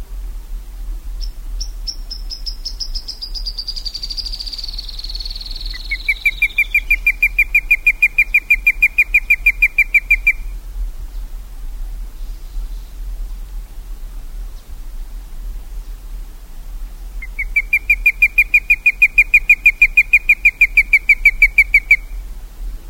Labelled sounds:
Olive-crowned Crescentchest (Melanopareia maximiliani)
- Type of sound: song